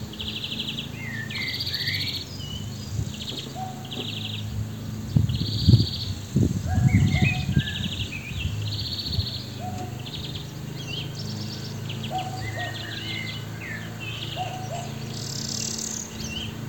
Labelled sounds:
European Greenfinch (Chloris chloris)
- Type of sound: song